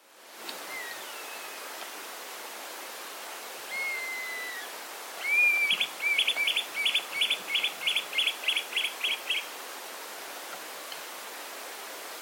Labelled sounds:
Buff-bellied Puffbird (Notharchus swainsoni)
- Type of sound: call, song
- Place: São Tomé, São Tomé, Paraná, Brazil
- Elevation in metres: 420
- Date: 2019-07-28 12:00